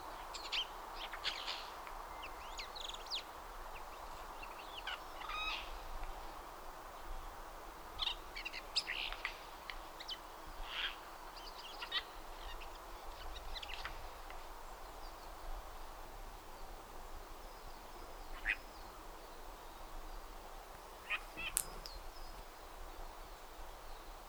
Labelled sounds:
Eurasian Jay (Garrulus glandarius)